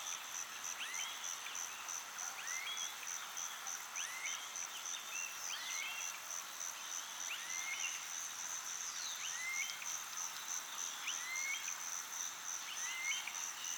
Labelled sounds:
Smooth-billed Ani (Crotophaga ani)
- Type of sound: song
- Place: Hotel Fazenda Mato Grosso, Coxipo, Mato Grosso, Brazil
- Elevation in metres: 160
- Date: 2017-04-05 08:30